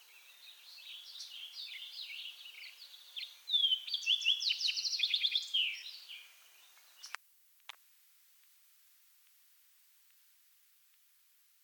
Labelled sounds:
Thick-billed Fox Sparrow (Passerella megarhyncha)
- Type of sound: song